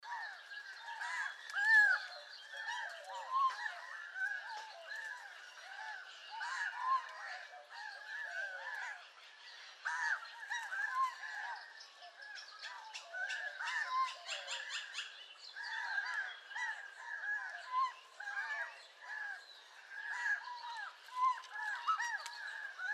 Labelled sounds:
Sinaloa Crow (Corvus sinaloae)
- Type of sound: call
- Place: Alamos, Sonora, Mexico
- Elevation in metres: 300
- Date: 2018-05-14 11:43
- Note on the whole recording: more out of the 30+ birds in a dispersed flock; includes a rather odd bwoing call for a minute, e.g., after 3:02